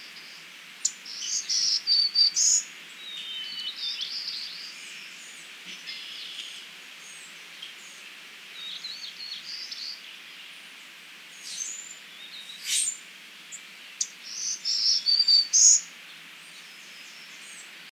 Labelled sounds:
Black-throated Green Warbler (Setophaga virens)